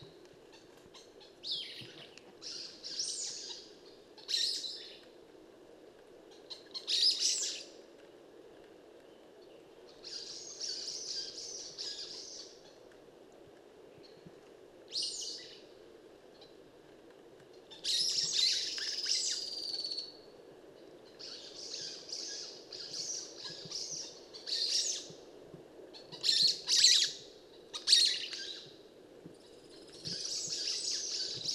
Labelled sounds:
Sulphur-bellied Flycatcher (Myiodynastes luteiventris)
- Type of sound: call